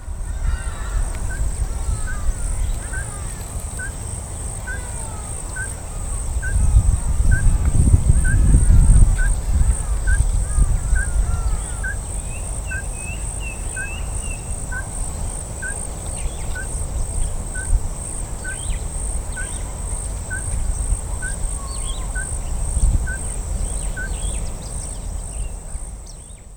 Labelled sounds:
Yellow-fronted Tinkerbird (Pogoniulus chrysoconus)
- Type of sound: song
- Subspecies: chrysoconus
- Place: Botanical Gardens Entebbe, Wakisso District, Uganda
- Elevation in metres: 1100
- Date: 2013-06-07 17:00